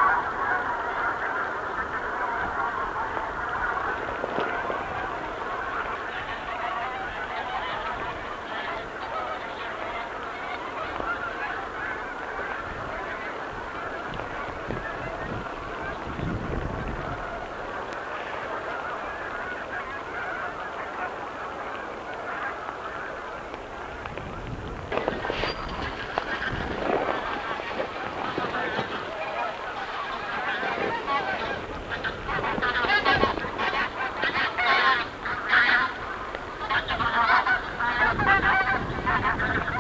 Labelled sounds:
Taiga Bean Goose (Anser fabalis)
- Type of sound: flight call